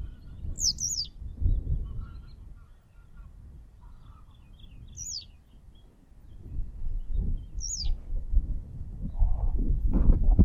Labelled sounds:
Western Yellow Wagtail (Motacilla flava)